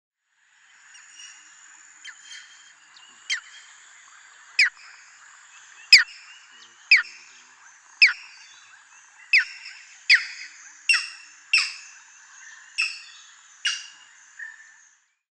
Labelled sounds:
Striated Heron (Butorides striata)
- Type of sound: call
- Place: Lower Kinabatangan River, Sabah, Borneo, Malaysia
- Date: 2017-02-12 16:30